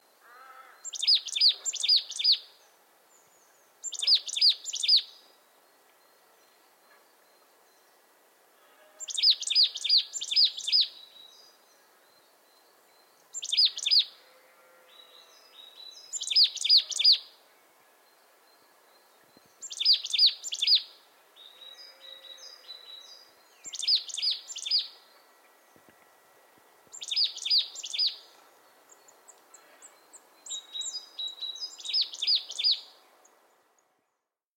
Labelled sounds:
Marsh Tit (Poecile palustris)
- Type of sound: call
- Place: Radelfingen, Aarberg, Bern, Switzerland
- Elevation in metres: 460
- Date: 2018-03-05 13:15
- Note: same ind. as XC406296